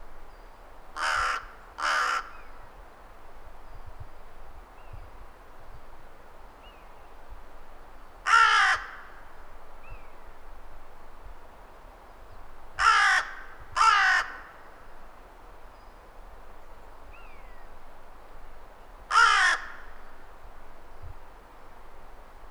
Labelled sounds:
Carrion Crow (Corvus corone)
- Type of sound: call